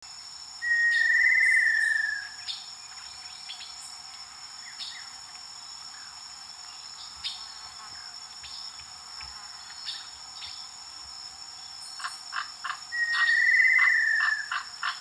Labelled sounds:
Little Tinamou (Crypturellus soui)
- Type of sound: song
- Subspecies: albigularis
- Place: Dom Eliseu, Pará, Brazil
- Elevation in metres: 260
- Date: 2019-01-26 06:30